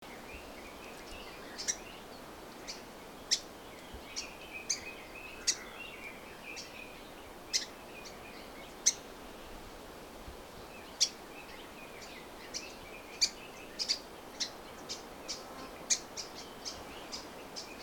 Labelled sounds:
Maui Alauahio (Paroreomyza montana)
- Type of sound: call
- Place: Waikamoi Reserve, Haleakala, Maui Island, Hawaii, United States
- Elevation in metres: 1850
- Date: 2010-06-22